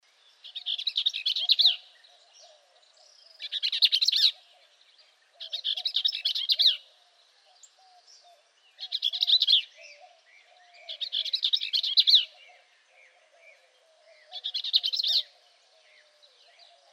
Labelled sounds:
Bell's Vireo (Vireo bellii)
- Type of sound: song
- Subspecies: arizonae
- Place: Presa Chiculi, Rio Yaqui, Sonora, Mexico
- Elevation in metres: 40
- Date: 2018-05-09 08:25
- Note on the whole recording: individual no 3 recorded on this date; others are: XC450860, XC450861